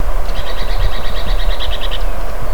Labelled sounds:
Smoky-brown Woodpecker (Leuconotopicus fumigatus)
- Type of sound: song
- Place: Vereda Alfaro, San Mateo, Boyacá, Colombia
- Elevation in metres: 2400
- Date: 2019-07-06 5:35